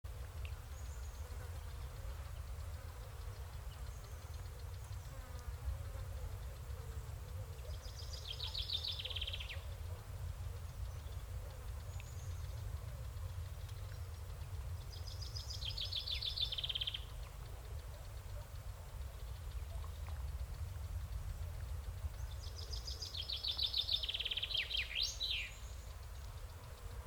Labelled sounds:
Common Chaffinch (Fringilla coelebs)
- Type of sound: song
- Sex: male
- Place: arroyo bejarano, córdoba, andalucía, Spain
- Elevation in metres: 400
- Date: 2017-06-14
- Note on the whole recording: Grabado en un bosque galería muy dañado por la muerte de muchos de sus olmos a causa de la grafiosis, aunque no obstante queda el matorral y algunos otros árboles típicos de estas forestas, además de pinos y quercíneas más alejados del arroyo